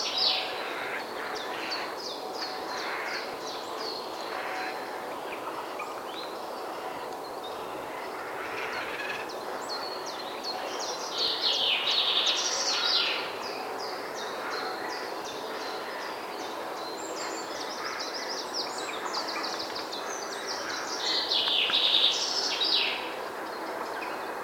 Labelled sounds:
Eurasian Jay (Garrulus glandarius)